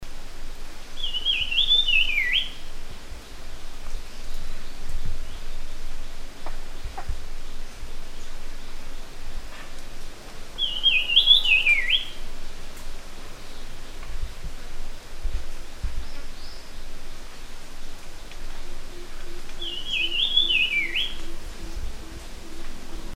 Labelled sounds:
Black-browed Fulvetta (Alcippe grotei)
- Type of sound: song
- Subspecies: grotei
- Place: Seima Biodiversity Conservation Area - ONP Trail, Cambodia
- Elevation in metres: 150
- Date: 2012-03-20 12:05
- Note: Natural song - same individual as in XC100441. Bird was on its own in the canopy of bamboo